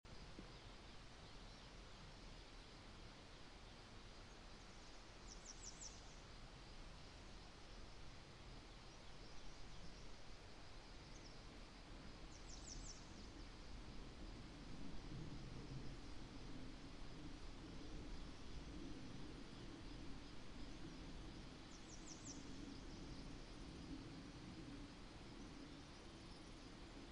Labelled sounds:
Grey Wagtail (Motacilla cinerea)
- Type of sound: song
- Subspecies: cinerea
- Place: Tang Jia He Nature Reserve, Sichuan, China
- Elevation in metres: 2500
- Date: 2016-05-31 10:00